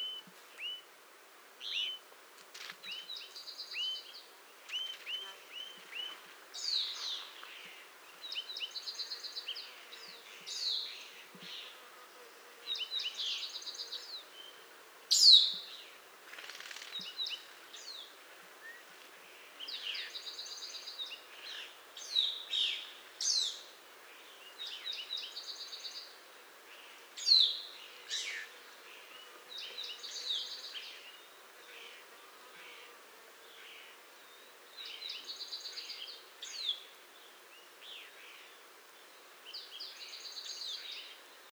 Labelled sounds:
Hooded Grosbeak (Hesperiphona abeillei)